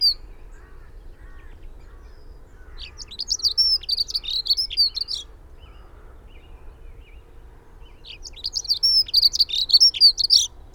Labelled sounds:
Dunnock (Prunella modularis)
- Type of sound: song
- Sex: male
- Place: Ryedale District (near Helperthorpe), North Yorkshire, England, United Kingdom
- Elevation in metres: 80
- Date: 2012-03-09 07:08
- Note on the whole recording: Dunnock soundscape ... not filtered ... parabolic ... background noise